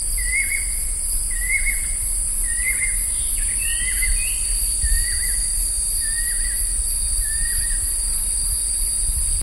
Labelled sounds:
Banded Kingfisher (Lacedo pulchella)
- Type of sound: song
- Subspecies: pulchella
- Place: Rawa Danau, Padarincang, Serang, Banten, Indonesia
- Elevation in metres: 90
- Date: 1988-09-23 08:33
- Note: only last part of song